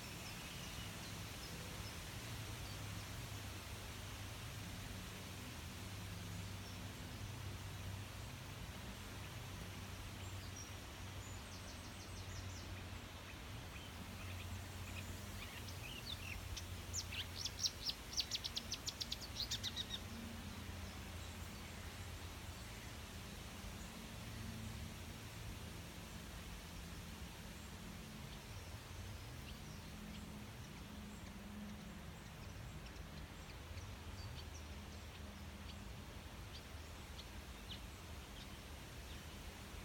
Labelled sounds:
Marsh Warbler (Acrocephalus palustris)